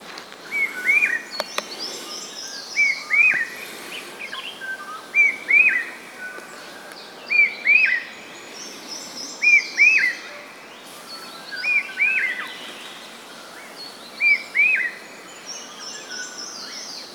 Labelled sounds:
Large Hawk-Cuckoo (Hierococcyx sparverioides)
- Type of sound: song
- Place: Chengdu, Sichuan, China
- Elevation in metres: 2100
- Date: 2023-05-02 08:00